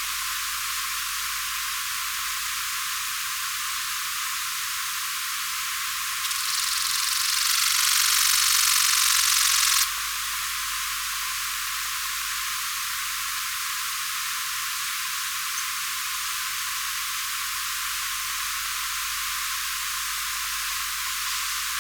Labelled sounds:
Lesser Predatory Bush-cricket (Saga campbelli)
- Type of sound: calling song